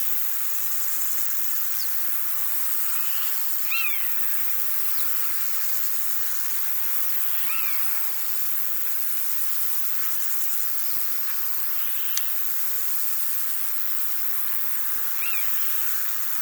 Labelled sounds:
Common Buzzard (Buteo buteo)
- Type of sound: flight call